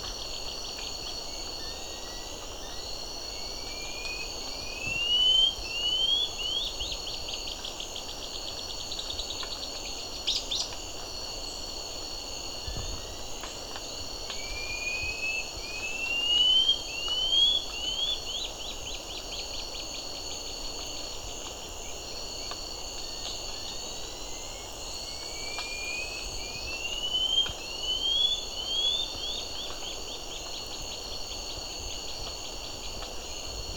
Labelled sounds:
Common Scale-backed Antbird (Willisornis poecilinotus)